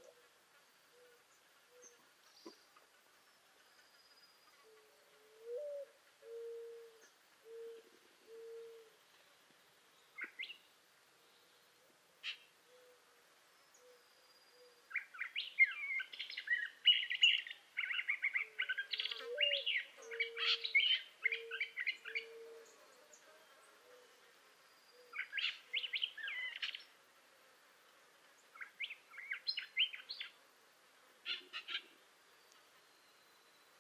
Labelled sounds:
Curve-billed Thrasher (Toxostoma curvirostre)
- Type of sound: song